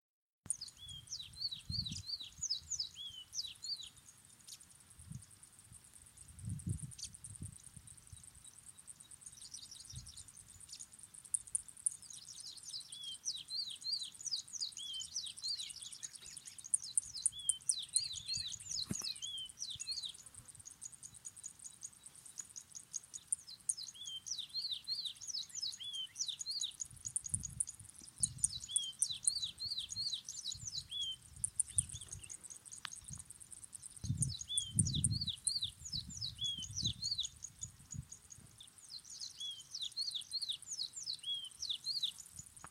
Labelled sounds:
Golden-breasted Bunting (Emberiza flaviventris)
- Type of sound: song
- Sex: male
- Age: adult
- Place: Blue Crane Route Local Municipality, Western District, Eastern Cape, South Africa
- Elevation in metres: 850
- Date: 2020-02-21 15:30
- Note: Bird was perched in tree, singing. It was an adult male